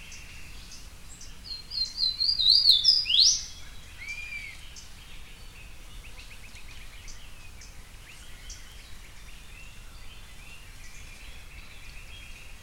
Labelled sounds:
Fan-tailed Warbler (Basileuterus lachrymosus)
- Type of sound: song